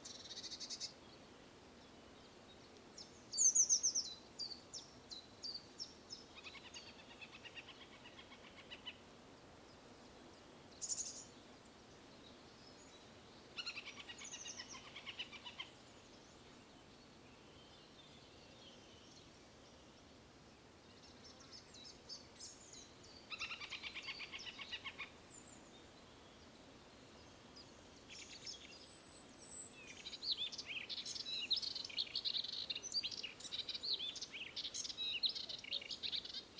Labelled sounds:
Hen Harrier (Circus cyaneus)